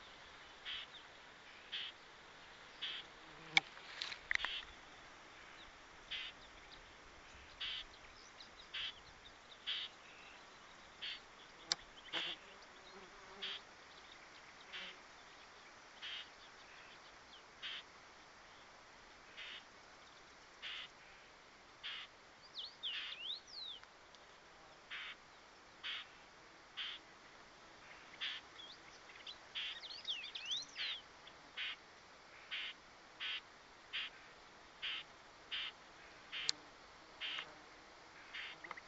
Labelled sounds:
Common Whitethroat (Curruca communis)
- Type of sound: alarm call